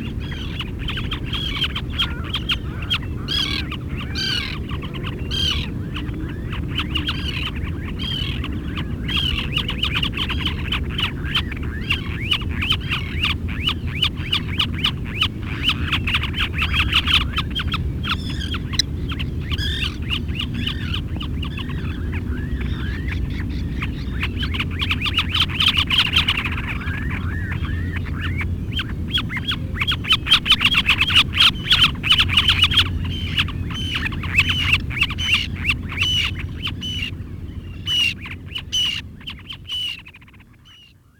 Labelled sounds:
Semipalmated Plover (Charadrius semipalmatus)
- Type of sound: call